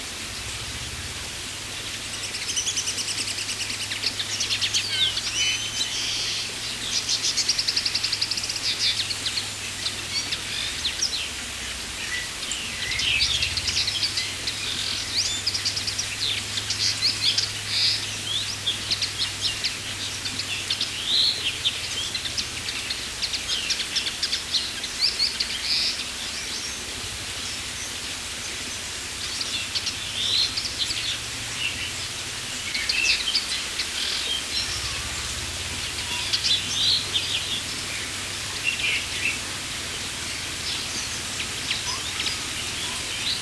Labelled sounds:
Common Linnet (Linaria cannabina)
- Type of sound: song
- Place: Luz de Tavira (near Santa Luzia), Tavira, Faro, Portugal
- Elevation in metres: 10
- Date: 2019-01-16 12:27